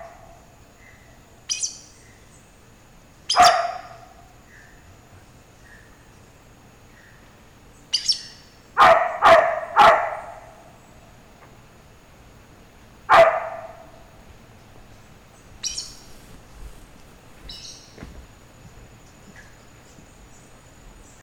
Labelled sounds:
Pale-mandibled Aracari (Pteroglossus erythropygius)
- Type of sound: call